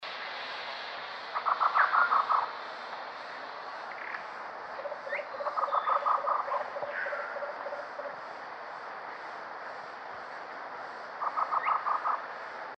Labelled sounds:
Black-tailed Trogon (Trogon melanurus)
- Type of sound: call
- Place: Parque Estadual Chandless, Santa Rosa do Purus, Acre, Brazil
- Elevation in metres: 250
- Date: 2008-08-07 11:53